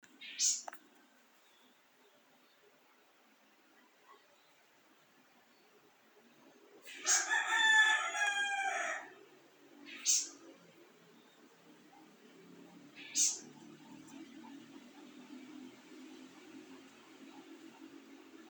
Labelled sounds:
House Wren (Troglodytes aedon)
- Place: Los Esteros (near Manta), Manta, Manabí, Ecuador
- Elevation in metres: 20
- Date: 2022-07-23 10:28